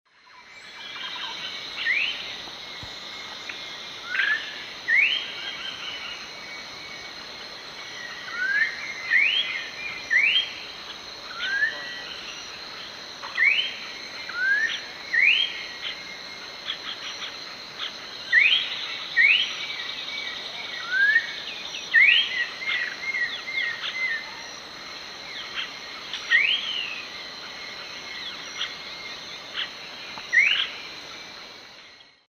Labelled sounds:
Orange-backed Troupial (Icterus croconotus)
- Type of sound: song
- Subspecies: croconotus
- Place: Pastaza: Kapawi area, left bank Río Pastaza, Ecuador
- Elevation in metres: 250